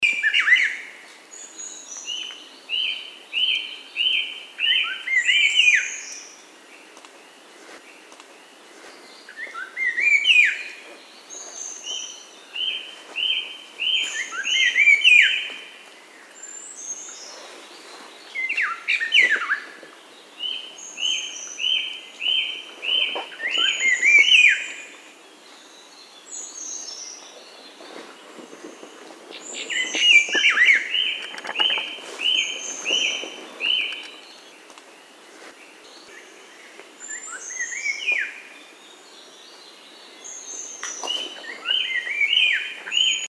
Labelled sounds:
Malia (Malia grata)
- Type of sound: song
- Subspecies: stresemanni
- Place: Sulawesi, Lore Lindu, mid levels, Anaso Trail, North Lore, Poso, Indonesia
- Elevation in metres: 1600
- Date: 2014-10-01 05:18
- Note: This bird was singing as it got light. At the time I thought it was Sulawesi Thrush, but R. Hutchinson and D. Farrow believe it is a Malia